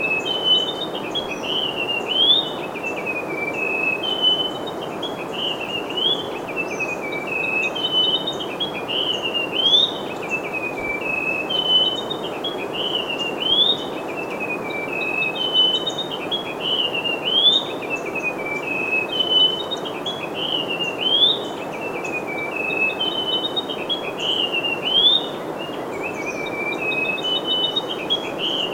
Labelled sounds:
Russet-crowned Warbler (Myiothlypis coronata)
- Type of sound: song